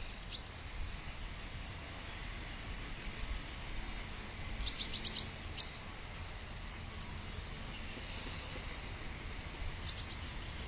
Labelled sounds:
Chestnut-backed Chickadee (Poecile rufescens)
- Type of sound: call